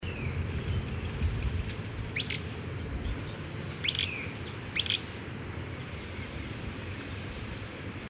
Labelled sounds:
Tufted Tit-Tyrant (Anairetes parulus)
- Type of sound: song
- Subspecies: aequatorialis
- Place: Pichincha: Pasochoa, Ecuador
- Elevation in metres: 3260
- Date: 1993-01-27 08:05